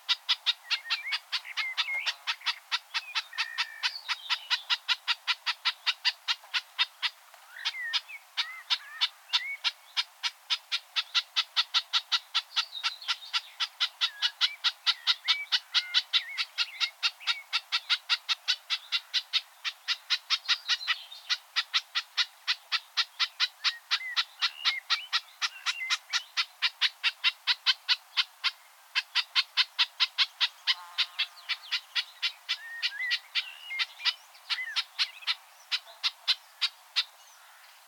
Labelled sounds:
Garden Warbler (Sylvia borin)